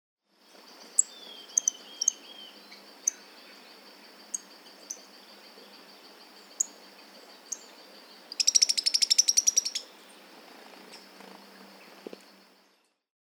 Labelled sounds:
Sharp-billed Treehunter (Heliobletus contaminatus)
- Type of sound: call, song
- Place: São José dos Campos-São Paulo, Brazil
- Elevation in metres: 1500
- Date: 2012-05-11 12:00